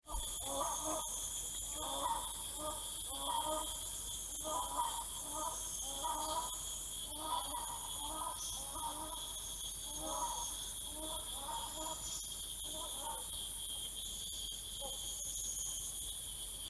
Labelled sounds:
Great Hornbill (Buceros bicornis)
- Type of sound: call
- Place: Taman Negara national park, Malaysia
- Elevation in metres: 110
- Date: 2018-08-04 08:42